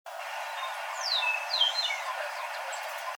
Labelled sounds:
Eastern Meadowlark (Sturnella magna)
- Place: Soata (Reserva de Aves para Amazilia castaneiventris y Macroagelaius), Colombia
- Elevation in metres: 2000
- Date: 2011-07-13 08:00